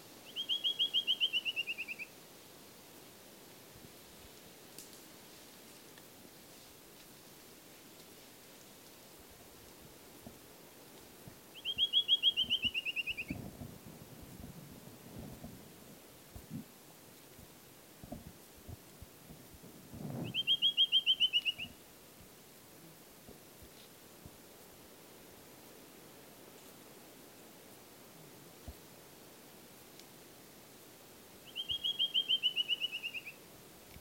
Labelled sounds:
Rufous-backed Antvireo (Dysithamnus xanthopterus)
- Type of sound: song